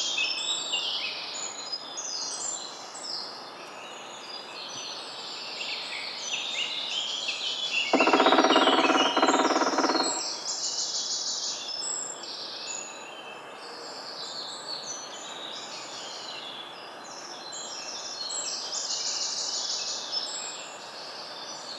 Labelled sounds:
Black Woodpecker (Dryocopus martius)
- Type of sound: drumming